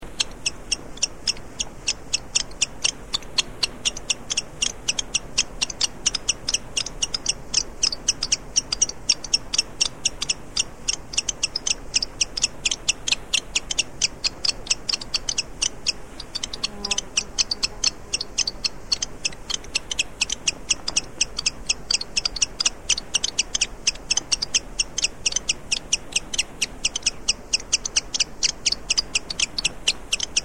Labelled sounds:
Streak-fronted Thornbird (Phacellodomus striaticeps)
- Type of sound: Alarm calls
- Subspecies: striaticeps
- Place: Along road down to the Río Khatu; near Inquisivi, La Paz, Bolivia
- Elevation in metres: 2050
- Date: 1994-01-27 17:50
- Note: At least four birds, possibly a family